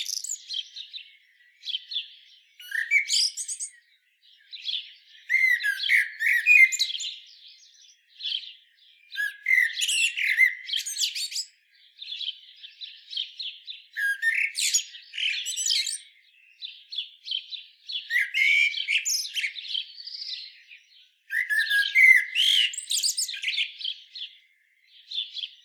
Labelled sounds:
Common Blackbird (Turdus merula)
- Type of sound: song